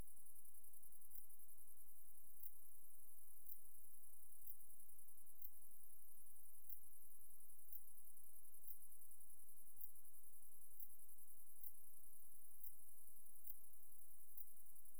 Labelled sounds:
Speckled Bush-cricket (Leptophyes punctatissima)
- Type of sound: calling song
- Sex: male
- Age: adult
- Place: Plasmolen, Riethorsterweg, Netherlands
- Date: 2020-08-21 22:25